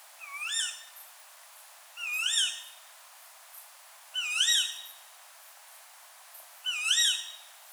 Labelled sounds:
Tawny Owl (Strix aluco)
- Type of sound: call
- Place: Wolgastsee, Germany
- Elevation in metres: 0
- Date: 2023-08-16 22:42